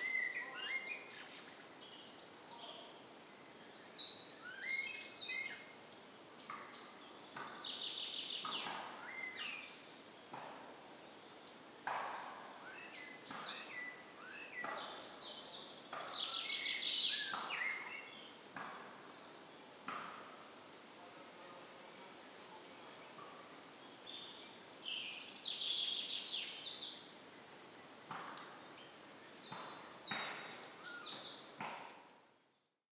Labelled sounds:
Great Tit (Parus major)
- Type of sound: call